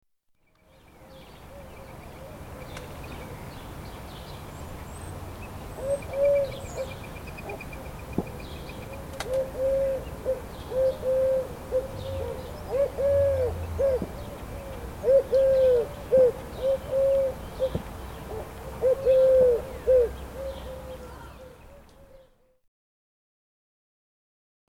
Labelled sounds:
Eurasian Collared Dove (Streptopelia decaocto)
- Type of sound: song
- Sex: male
- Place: Old Woking, Surrey, England, United Kingdom
- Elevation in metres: 15